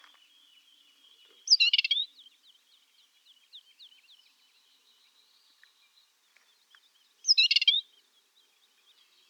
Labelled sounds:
Northern Wheatear (Oenanthe oenanthe)
- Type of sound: song, subsong
- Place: Arrondissement de Carpentras (near Bédoin), Vaucluse, Provence-Alpes-Côte d'Azur, France
- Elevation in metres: 1800
- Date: 2022-05-16 09:00